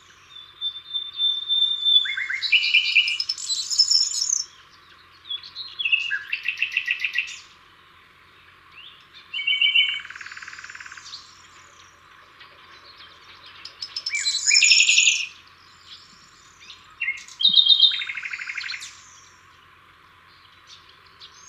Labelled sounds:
Common Nightingale (Luscinia megarhynchos)
- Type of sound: song